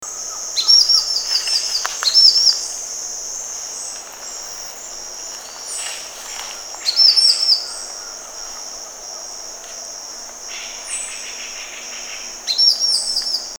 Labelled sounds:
Violaceous Euphonia (Euphonia violacea)
- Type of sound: chamado
- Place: Propriedade da CDI, Maraba-PA, Pará, Brazil
- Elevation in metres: 120
- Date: 2014-07-16 08:50
- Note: habitat:Amazônia; recorder:Sony PCM-M10; microphone:Sennheiser ME-066; volume setting:??; weather:Ensolarado